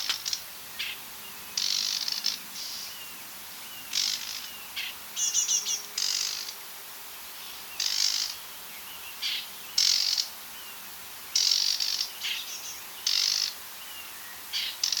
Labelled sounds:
Marsh Warbler (Acrocephalus palustris)
- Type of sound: call
- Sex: female, male
- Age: adult
- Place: Drenje Ščitarjevsko, Općina Velika Gorica, Zagrebačka županija, Croatia
- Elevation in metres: 100
- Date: 2022-07-10 10:00
- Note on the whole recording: Two birds calling repeatedly, first longer, sharper "trrr", then short, softer "che"